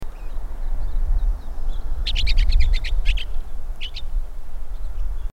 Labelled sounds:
Plain Mountain Finch (Leucosticte nemoricola)
- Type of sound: call
- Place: Balang Shan Pass, Sichuan, China
- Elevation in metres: 4100
- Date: 2012-06-02 11:00
- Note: Calls from the ground just before taking off and then two calls in flight